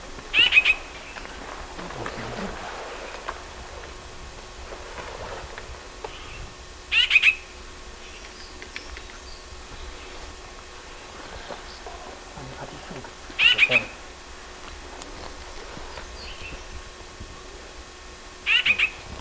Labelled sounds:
White-winged Grosbeak (Mycerobas carnipes)
- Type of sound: call
- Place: Haixi, Qinghai, China
- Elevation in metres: 3300
- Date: 2014-07-03 10:30